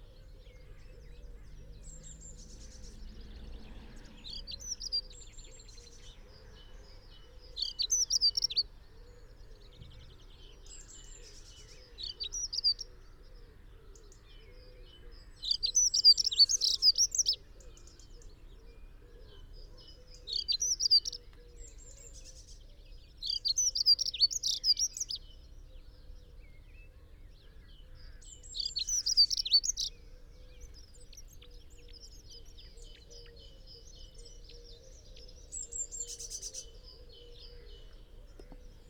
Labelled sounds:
Dunnock (Prunella modularis)
- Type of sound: song